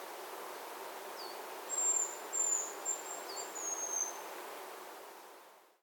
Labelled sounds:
Hazel Grouse (Tetrastes bonasia)
- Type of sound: song
- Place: Habkern BE, Switzerland
- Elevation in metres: 1500
- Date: 2021-07-21 07:00